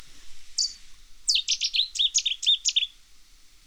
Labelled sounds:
Cetti's Warbler (Cettia cetti)
- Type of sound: song
- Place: Saint-Vigor-d'Ymonville, Seine-Maritime, Normandie, France
- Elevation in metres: 0
- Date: 2020-06-04 18:50
- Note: Tascam DR05 - Dodotronic AOM5024L parabole. One song